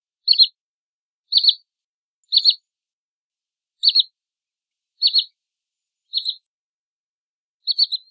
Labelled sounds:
Wood Sandpiper (Tringa glareola)
- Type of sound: alarm call, flight call
- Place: Momas, Pyrénées-Atlantiques, Aquitaine, France
- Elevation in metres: 150
- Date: 2012-08-14 08:30